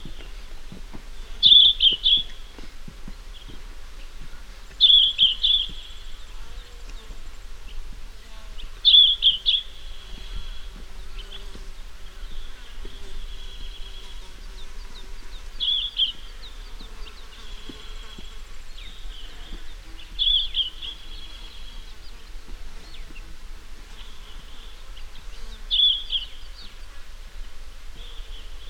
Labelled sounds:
Himalayan Bluetail (Tarsiger rufilatus)
- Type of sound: song